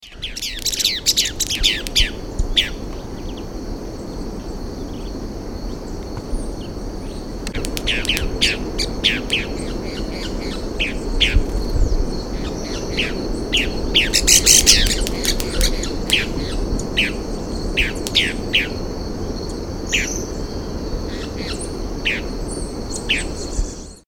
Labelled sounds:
Three-striped Flycatcher (Conopias trivirgatus)
- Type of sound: song
- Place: Bairro do Guaraú, Peruíbe, São Paulo State, Brazil
- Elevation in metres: 5
- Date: 2008-11-05